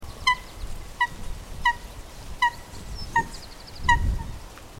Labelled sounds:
Eurasian Coot (Fulica atra)
- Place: Lakenheath, Suffolk, United Kingdom
- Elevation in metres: 10
- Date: 2010-04-05